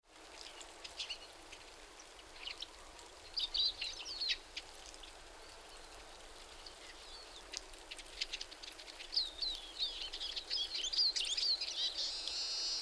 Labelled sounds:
Eurasian Siskin (Spinus spinus)
- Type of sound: call, song
- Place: Gmina Lipowiec Kościelny, mławski, mazowieckie, Poland
- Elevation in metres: 150
- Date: 2017-02-13 09:30
- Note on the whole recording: Feeding flock